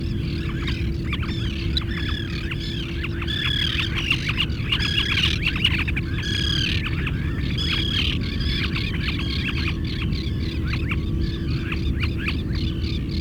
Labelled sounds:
Semipalmated Plover (Charadrius semipalmatus)
- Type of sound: call
- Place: Chatham, Barnstable County, Massachusetts, United States
- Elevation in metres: 0
- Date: 2001-08-16